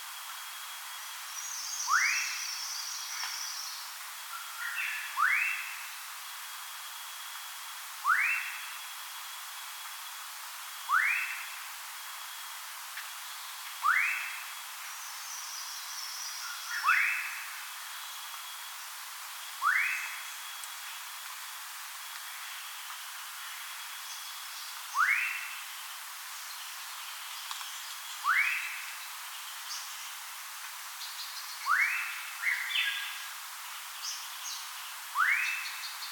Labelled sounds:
Fülleborn's Boubou (Laniarius fuelleborni)
- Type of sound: call